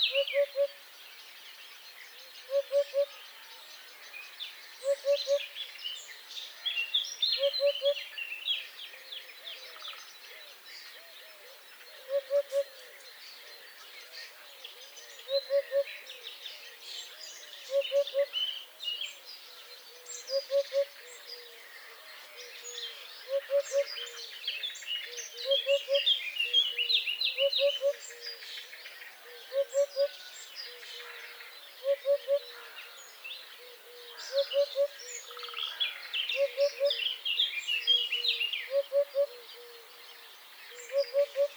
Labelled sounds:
Eurasian Hoopoe (Upupa epops)